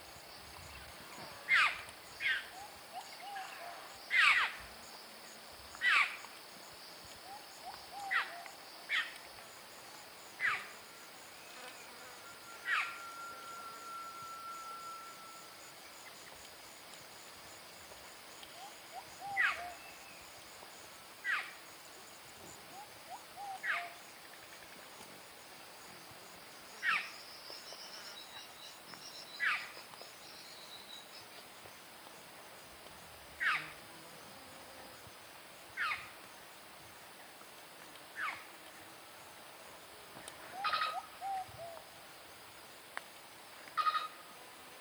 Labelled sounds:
Plush-crested Jay (Cyanocorax chrysops)